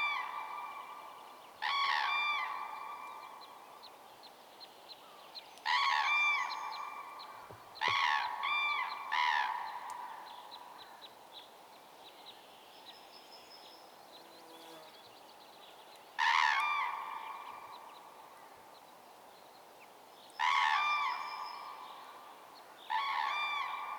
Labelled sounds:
Common Crane (Grus grus)